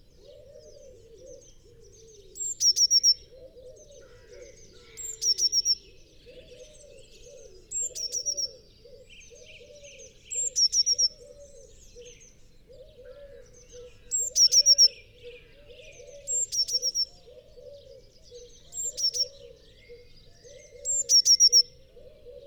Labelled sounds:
Eurasian Blue Tit (Cyanistes caeruleus)
- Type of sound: song